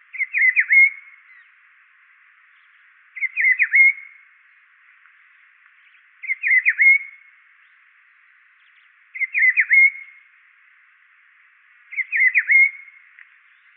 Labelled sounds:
Rufous-browed Peppershrike (Cyclarhis gujanensis)
- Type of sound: call